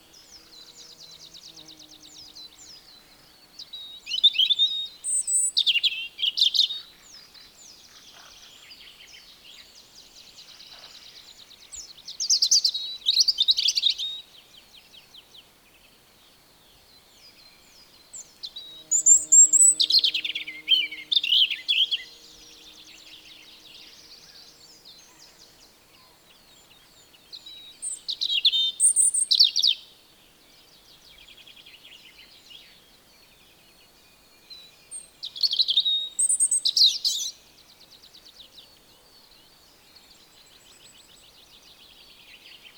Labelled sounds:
European Robin (Erithacus rubecula)
- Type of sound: song